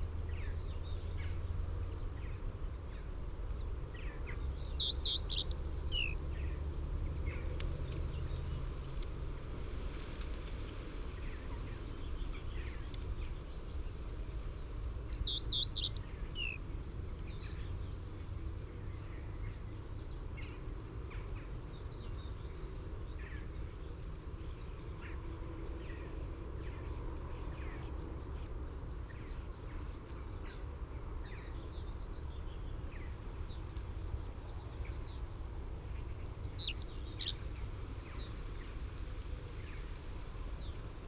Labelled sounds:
Common Reed Bunting (Emberiza schoeniclus)
- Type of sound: song